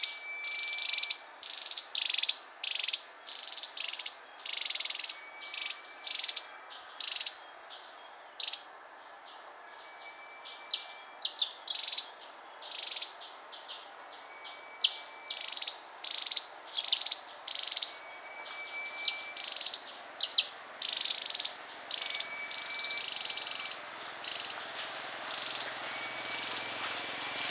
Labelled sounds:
Javan Tesia (Tesia superciliaris)
- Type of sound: alarm call
- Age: adult
- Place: Kecamatan Rancabali, Kabupaten Bandung, Jawa Barat, Indonesia
- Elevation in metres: 2200
- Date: 2023-10-05 07:30